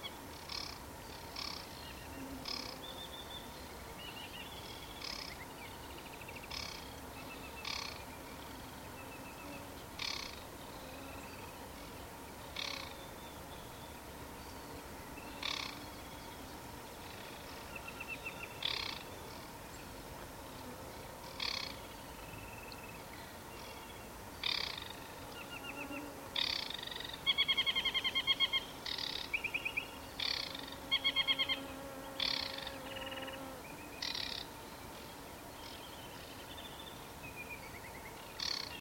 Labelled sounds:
Aquatic Warbler (Acrocephalus paludicola)
- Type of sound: song